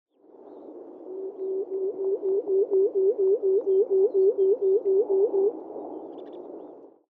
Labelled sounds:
Pectoral Sandpiper (Calidris melanotos)
- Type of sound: song
- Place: Gaswell Road, Barrow, North Slope Borough, Alaska, United States
- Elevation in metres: 0
- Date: 2016-06-12 09:00
- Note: booming